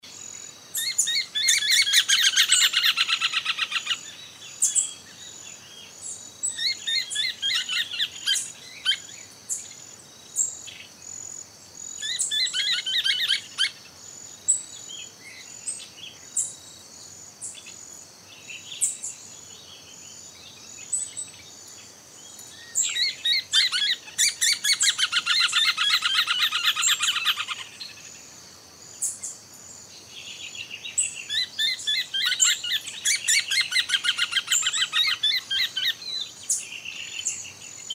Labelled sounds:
Rusty-backed Spinetail (Cranioleuca vulpina)
- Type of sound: song
- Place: Tanquã, Rio Piracicaba, Piracicaba, São Paulo, Brazil
- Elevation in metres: 460
- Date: 2013-09-09 09:30